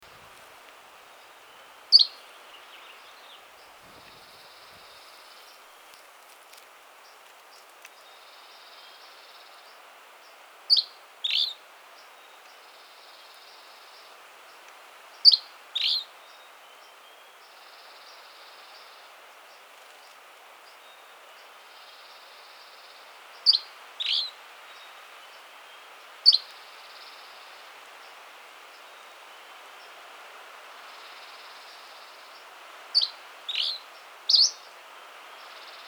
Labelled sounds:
American Dusky Flycatcher (Empidonax oberholseri)
- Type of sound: call
- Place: Mt Pinos, Ventura County, California, United States
- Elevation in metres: 2700
- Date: 2015-05-06 07:12